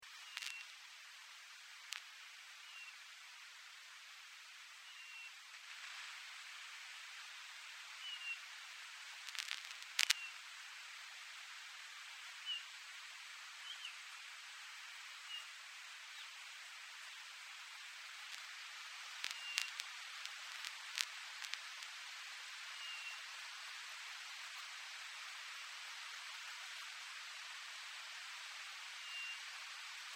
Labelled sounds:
Drab Whistler (Pachycephala griseonota)
- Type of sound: call
- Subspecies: cinerascens
- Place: Bacan, northern lowlands northeast of Mt Sibela, North Maluku, Indonesia
- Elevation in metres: 240
- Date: 2014-09-15 16:23
- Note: The whistler came in to playback of this call